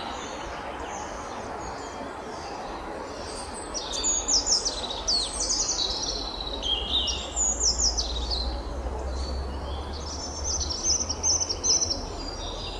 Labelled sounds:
European Crested Tit (Lophophanes cristatus)